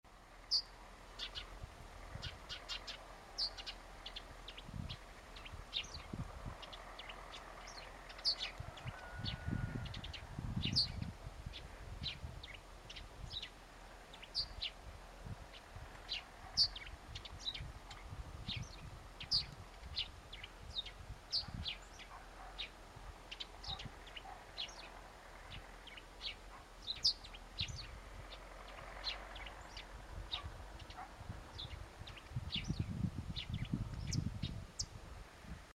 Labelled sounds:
Yellowhammer (Emberiza citrinella)
- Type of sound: call
- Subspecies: citrinella
- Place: Toky, Pidvolochys'kyi district, Ternopil's'ka oblast, Ukraine
- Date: 2016-09-11 13:45